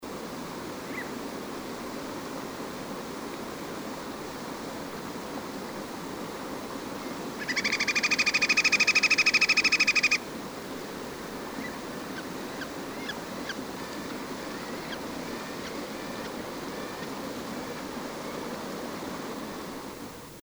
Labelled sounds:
Andean Flicker (Colaptes rupicola)
- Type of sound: call, scold on ground
- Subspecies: puna
- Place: Pasco: Pampa Pucacocha, Peru
- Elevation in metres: 4500
- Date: 1983-11-12